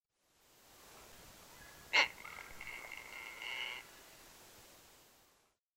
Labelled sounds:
Black-collared Hawk (Busarellus nigricollis)
- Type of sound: alarm call
- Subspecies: leucocephalus
- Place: Formosa, Argentina